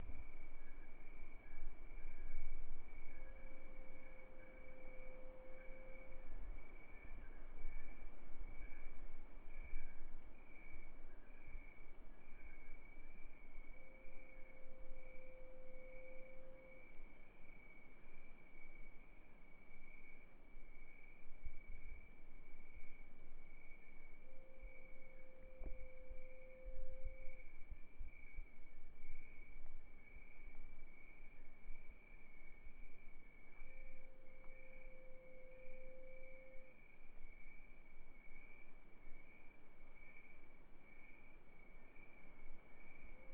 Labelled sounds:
Buff-spotted Flufftail (Sarothrura elegans)
- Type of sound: song
- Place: Lago, Niassa, Mozambique
- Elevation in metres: 1800
- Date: 2016-11-24 22:00